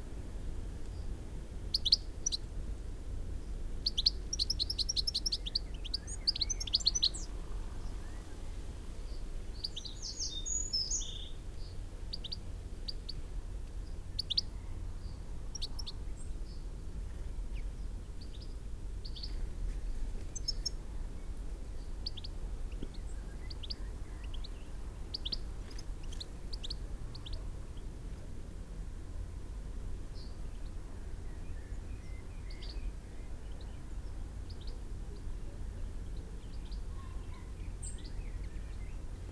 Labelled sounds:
European Goldfinch (Carduelis carduelis)